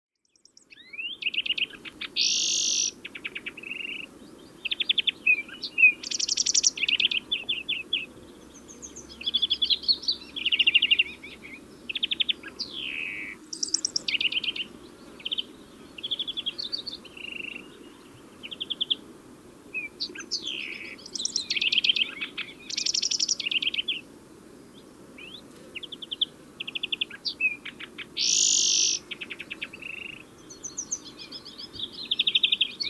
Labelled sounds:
European Greenfinch (Chloris chloris)
- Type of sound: song
- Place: Stange, Hedmark, Norway
- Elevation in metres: 150
- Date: 2019-05-14 15:40
- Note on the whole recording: The willow warbler in the background is mimicking the greenfinch